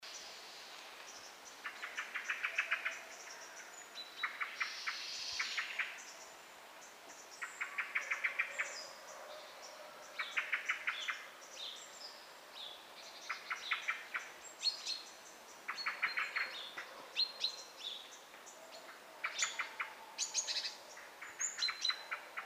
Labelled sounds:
Common Blackbird (Turdus merula)
- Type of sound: call
- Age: adult
- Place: Krk Otok, Batomalj and environment, Croatia
- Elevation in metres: 30
- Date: 2022-09-26 08:29